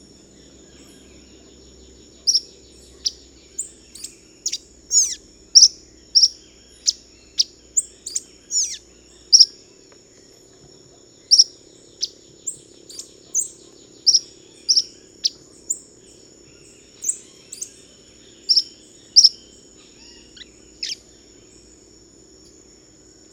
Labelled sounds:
Scaly-breasted Hummingbird (Phaeochroa cuvierii)
- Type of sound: song